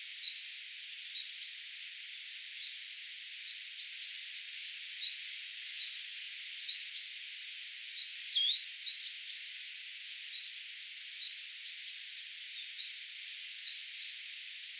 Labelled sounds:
Common Chaffinch (Fringilla coelebs)